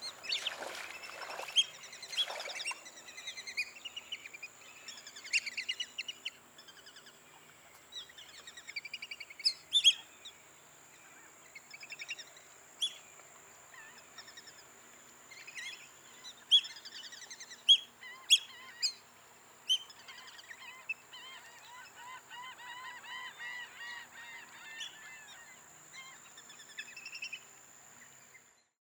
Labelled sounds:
Black-bellied Whistling Duck (Dendrocygna autumnalis)